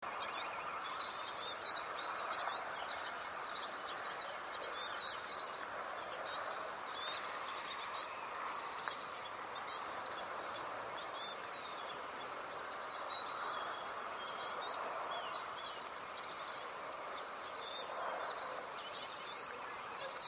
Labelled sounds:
Coal Tit (Periparus ater)
- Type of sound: begging call
- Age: juvenile
- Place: Sete Fontes, São Victor (near Braga) Braga, Portugal
- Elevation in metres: 220
- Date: 2020-05-20 12:05